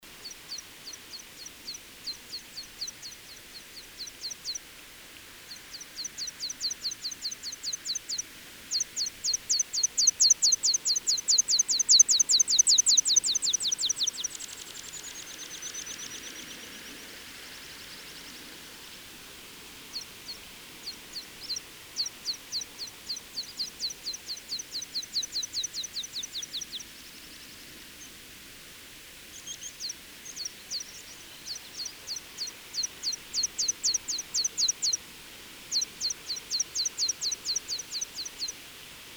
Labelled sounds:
Water Pipit (Anthus spinoletta)
- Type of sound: flight call, song
- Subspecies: spinoletta
- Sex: male
- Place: Karkonosze National Park (near Karpacz), jeleniogórski, Lower Silesian Voivodeship, Poland
- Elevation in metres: 1400
- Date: 2013-05-01 19:40
- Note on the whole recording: On the begining and 2:14.000 in the song in flight and after by sitting bird